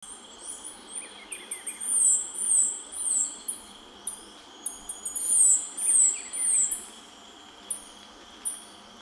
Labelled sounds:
Pectoral Sparrow (Arremon taciturnus)
- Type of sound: song
- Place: PE-035 (near Itapissuma), Itapissuma, Pernambuco, Brazil
- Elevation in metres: 10
- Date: 2020-10-14 06:30